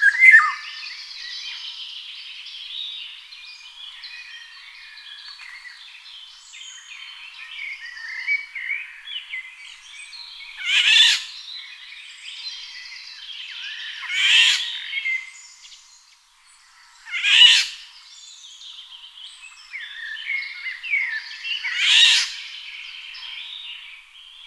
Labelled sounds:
Eurasian Golden Oriole (Oriolus oriolus)
- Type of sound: song